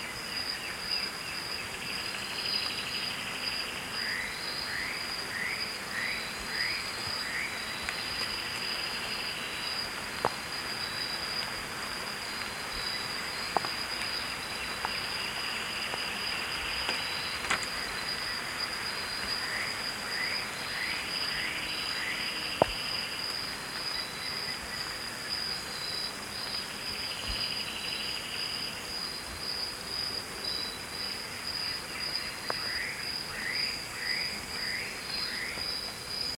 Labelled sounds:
Cryptic Treehunter (Cichlocolaptes mazarbarnetti)
- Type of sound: song